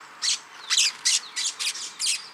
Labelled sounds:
Lesser Antillean Bullfinch (Loxigilla noctis)
- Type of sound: call
- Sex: male
- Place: Anse Chastanet, St Lucia
- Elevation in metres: 30
- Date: 2005-07-10 08:00